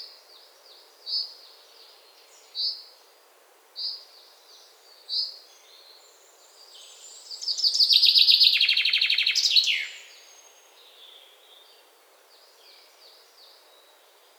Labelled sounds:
Common Chaffinch (Fringilla coelebs)